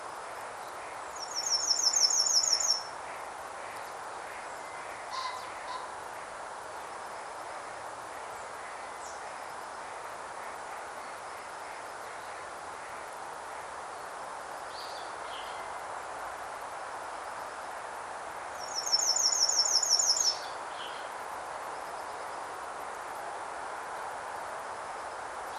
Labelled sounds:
Pale-legged Leaf Warbler (Phylloscopus tenellipes)
- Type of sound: song
- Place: Wolpyeong-dong area, West Daejeon, South Korea
- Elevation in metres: 80
- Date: 2014-04-22 07:30
- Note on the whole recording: Singing from pines at edge of mixed woodland, on my way past at 7.45am and on my return at c11am - when it had moved only 50 metres or so from where I first heard it. Have 2 possible candidates that it might be, both phylloscs